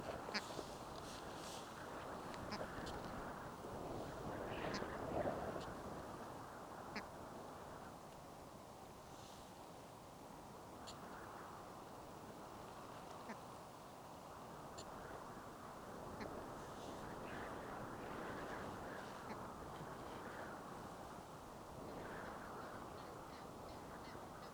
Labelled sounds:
Great Skua (Stercorarius skua)
- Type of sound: alarm call, call, flight call, song
- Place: Eastern Region, Iceland
- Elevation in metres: 10
- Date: 2018-08-02 20:00